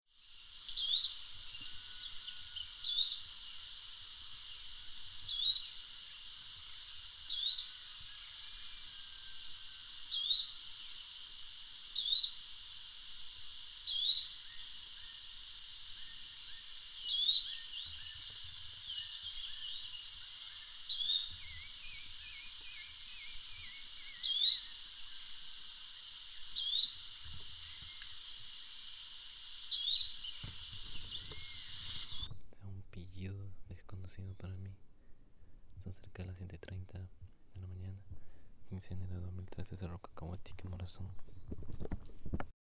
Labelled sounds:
Yellow-bellied Flycatcher (Empidonax flaviventris)
- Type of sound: call
- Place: Morazan, El Salvador
- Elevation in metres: 1400
- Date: 2014-01-13
- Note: Recording made at ANP Cerro Cacahuatique. Amplified recording